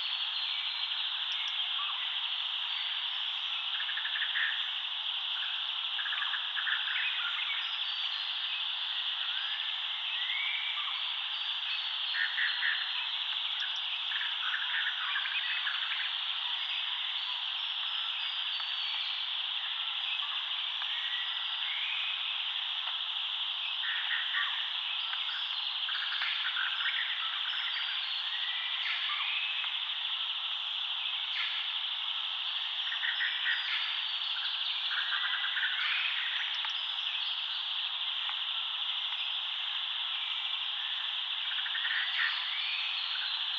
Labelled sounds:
Tanzanian Illadopsis (Illadopsis distans)